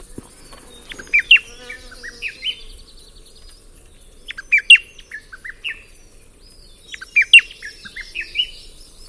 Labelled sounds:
Archbold's Newtonia (Newtonia archboldi)
- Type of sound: song
- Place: Andohahela National Park, Mangatsiaka area, Madagascar
- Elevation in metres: 80
- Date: 2017-11-23 07:00